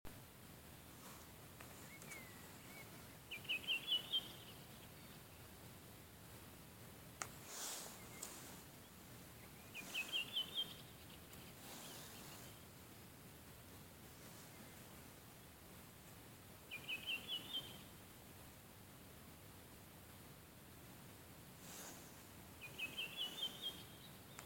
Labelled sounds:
Redwing (Turdus iliacus)
- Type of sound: call, song
- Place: Bjugn, Sør-Trøndelag, Norway
- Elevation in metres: 10
- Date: 2015-05-05 09:00